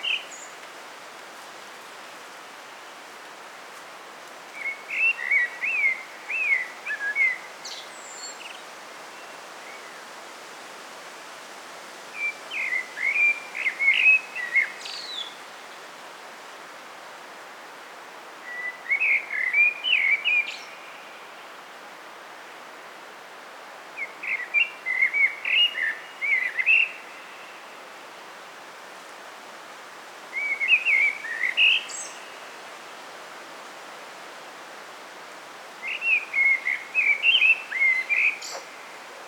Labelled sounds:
Common Blackbird (Turdus merula)
- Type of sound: song